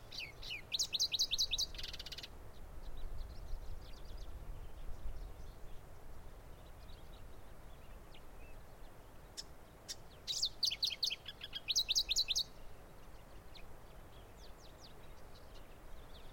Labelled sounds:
Dusky Sunbird (Cinnyris fuscus)
- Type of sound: song